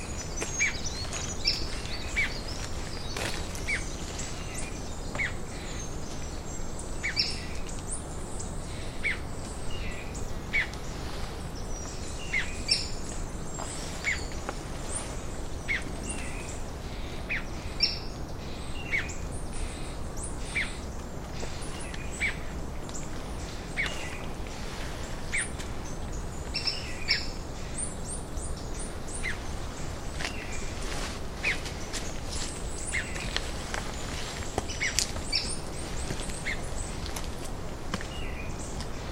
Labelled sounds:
Northern Mountain Cacique (Cacicus leucoramphus)
- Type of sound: call